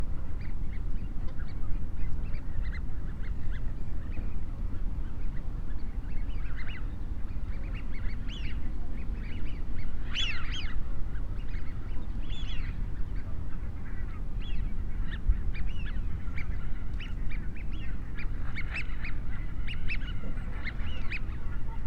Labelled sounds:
Eurasian Wigeon (Mareca penelope)
- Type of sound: call, flight call, wing beats
- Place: Caerlaverock WWT, Dumfriesshire, Scotland, United Kingdom
- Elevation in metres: 10
- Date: 2022-01-30 13:44